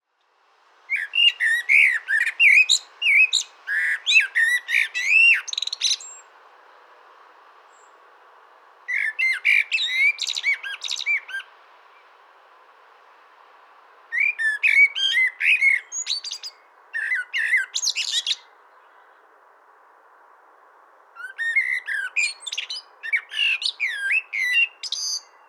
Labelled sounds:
Common Blackbird (Turdus merula)
- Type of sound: song
- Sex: male
- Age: adult
- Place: Gemeinde Enns (near Enns), Linz-Land, Oberösterreich, Austria
- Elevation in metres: 260
- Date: 2023-01-22 07:00
- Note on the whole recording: filtered below 500 Hz for noise